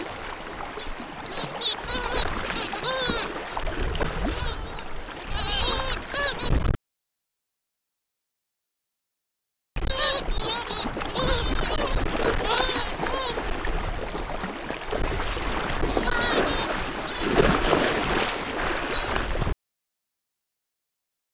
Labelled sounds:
Cape Verde Shearwater (Calonectris edwardsii)
- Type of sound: call
- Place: Barril, Tarrafal de Sao Nicolau, Cape Verde
- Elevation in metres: -80
- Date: 2022-04-19 10:00
- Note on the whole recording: birds at sea eating fish waste, apparently the first recording on XC (knowing that TSA has much better ones ;-))